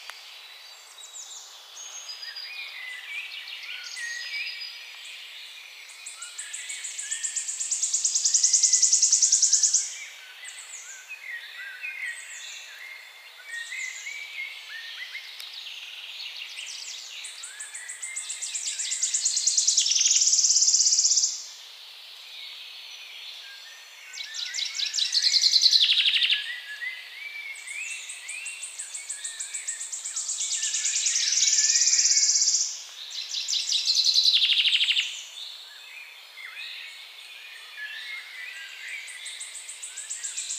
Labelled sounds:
Wood Warbler (Phylloscopus sibilatrix)
- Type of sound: song